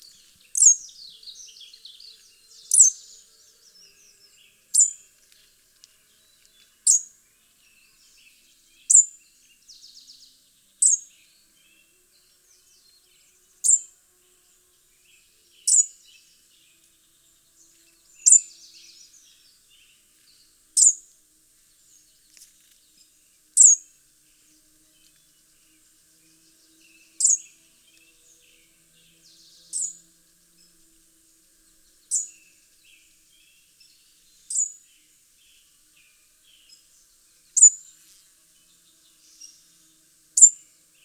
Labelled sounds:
Red Warbler (Cardellina rubra)
- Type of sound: call
- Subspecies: rubra
- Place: Parque las maravillas, Topilejo, Mexico
- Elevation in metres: 2900
- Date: 2018-06-10 10:00